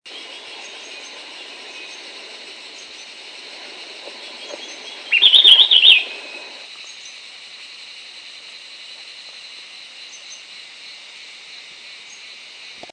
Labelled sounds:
Chin Hills Wren-Babbler (Spelaeornis oatesi)
- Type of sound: song
- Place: Kanpetlet, Mindat, Chin State, Myanmar
- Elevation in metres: 1880
- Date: 2018-04-03 09:30